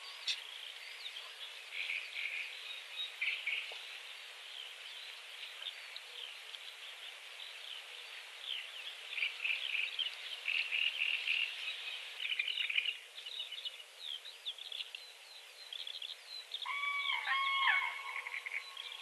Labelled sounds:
Common Crane (Grus grus)